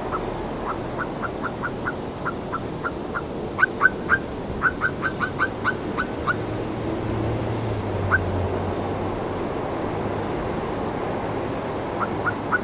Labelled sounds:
Common Poorwill (Phalaenoptilus nuttallii)
- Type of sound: flight call